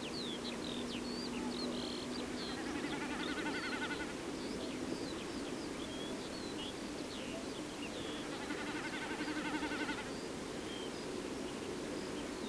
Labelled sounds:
Common Snipe (Gallinago gallinago)